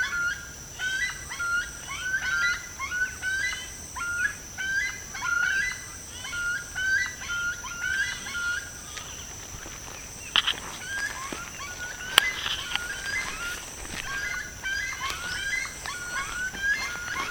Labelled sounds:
Chestnut-winged Chachalaca (Ortalis garrula)
- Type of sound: song